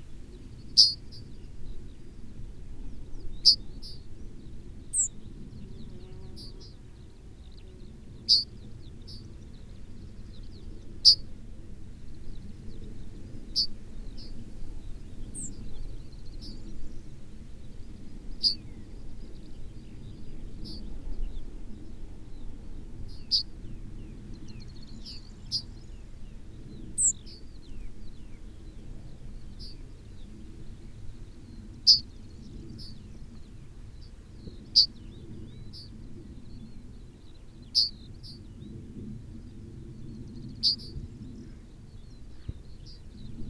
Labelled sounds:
Yellowhammer (Emberiza citrinella)
- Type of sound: call